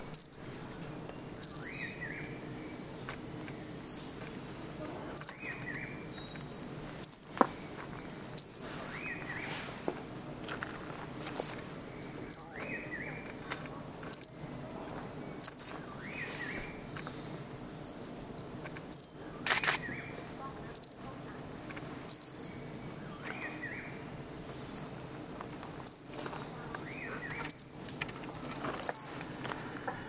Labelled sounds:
Pygmy Cupwing (Pnoepyga pusilla)
- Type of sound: call
- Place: Doi Inthanon National Park, Thailand
- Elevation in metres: 2600
- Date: 2013-11-28 12:00